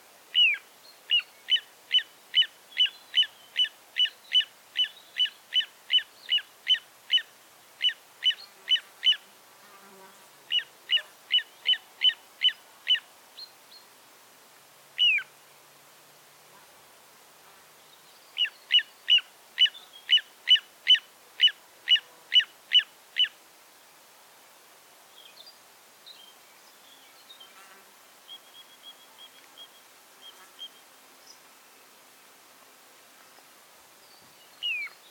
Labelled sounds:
Little Ringed Plover (Charadrius dubius)
- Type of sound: call, song
- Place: Kalmthout, Antwerpen, Vlaanderen, Belgium
- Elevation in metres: 20
- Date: 2020-07-13 00:00